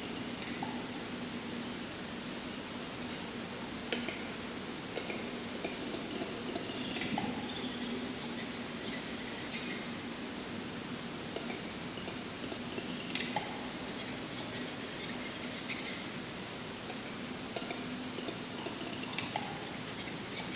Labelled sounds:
Western Capercaillie (Tetrao urogallus)
- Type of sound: song